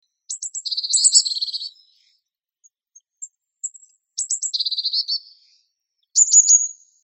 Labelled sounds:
Eurasian Blue Tit (Cyanistes caeruleus)
- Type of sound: call
- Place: Lommel, Limburg, Vlaanderen, Belgium
- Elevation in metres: 50
- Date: 2018-02-26 08:00